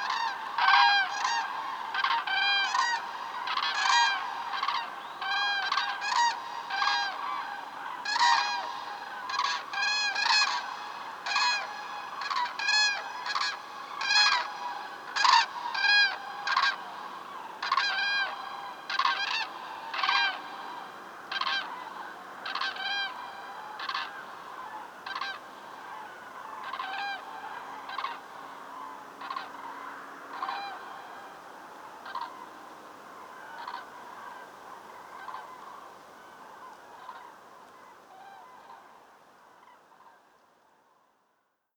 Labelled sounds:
Common Crane (Grus grus)
- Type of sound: nocturnal flight call